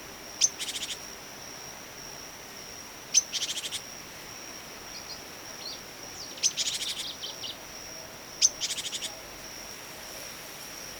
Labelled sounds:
Great Tit (Parus major)
- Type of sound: song